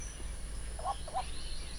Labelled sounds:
Turquoise-browed Motmot (Eumomota superciliosa)
- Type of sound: call
- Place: Pijijiapan, Chiapas, Mexico
- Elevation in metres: 0
- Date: 2017-09-06 12:30